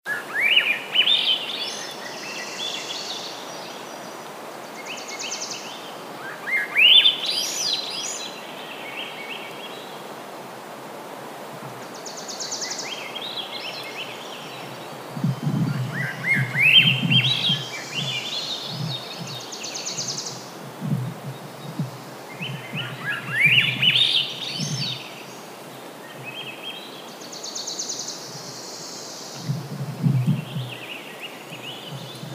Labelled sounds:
Swainson's Thrush (Catharus ustulatus)
- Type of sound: song
- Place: Camano Island, Island County, Washington, United States
- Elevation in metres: 70
- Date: 2018-06-24 17:00